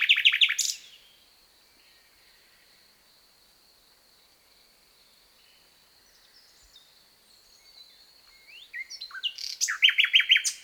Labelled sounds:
Common Nightingale (Luscinia megarhynchos)
- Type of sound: song